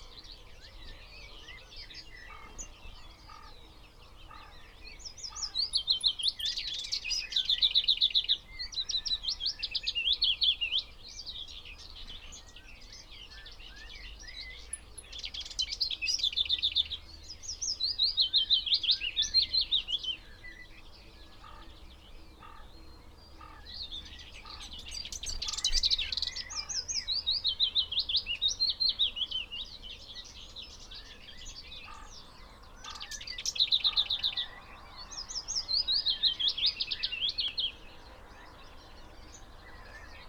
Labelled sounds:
Willow Warbler (Phylloscopus trochilus)
- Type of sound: song